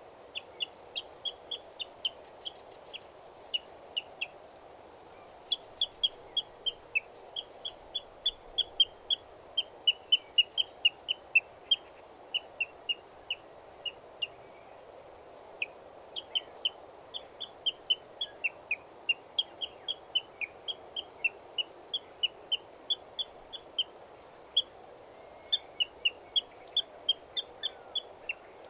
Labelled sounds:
Water Rail (Rallus aquaticus)
- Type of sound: call